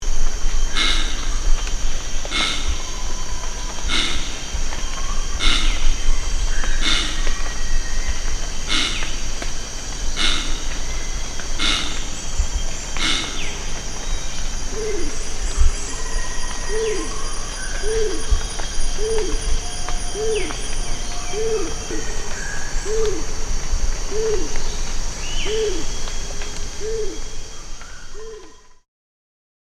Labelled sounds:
Bornean Ground Cuckoo (Carpococcyx radiceus)
- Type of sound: alarm call
- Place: Danum Valley, Sabah, Borneo, Malaysia
- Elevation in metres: 300